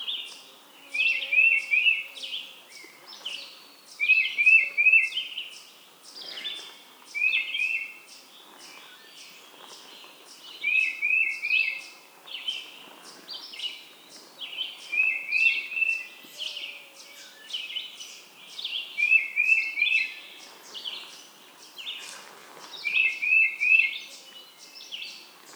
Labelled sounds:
Tufted Titmouse (Baeolophus bicolor)
- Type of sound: song